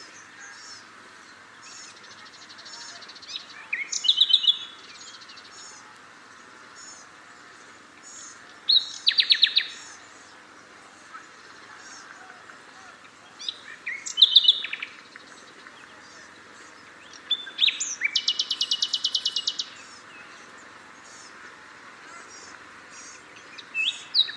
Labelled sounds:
Common Nightingale (Luscinia megarhynchos)
- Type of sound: song
- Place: Sítio de Cabanas, São Vicente, Braga, Braga, Portugal
- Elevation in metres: 150
- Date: 2021-06-23 10:12